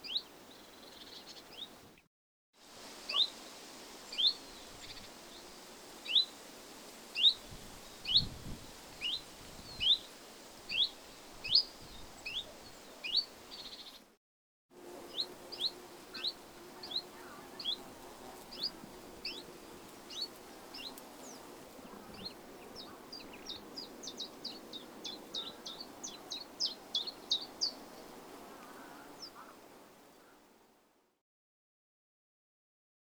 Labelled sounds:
Common Chiffchaff (Phylloscopus collybita)
- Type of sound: call